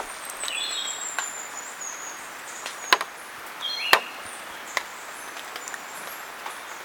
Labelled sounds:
Golden-eyed Flowerpiercer (Diglossa glauca)
- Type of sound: song
- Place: Cord. Kutukú, Patuca, Morona-Santiago, Ecuador
- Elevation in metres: 2000
- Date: 2018-01-15 09:30
- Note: Canto en el seg 1. Sonido amplificado